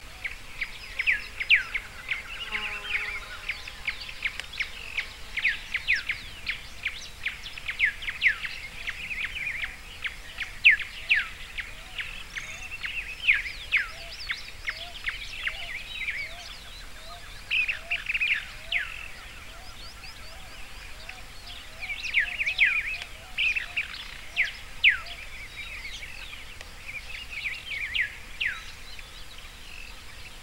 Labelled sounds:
Long-billed Wren (Cantorchilus longirostris)
- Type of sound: song
- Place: Canudos, Bahia, Brazil
- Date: 2004-01-26 06:00
- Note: ID certainty 100%. (Archiv. tape 301 side B track 38 seq. A)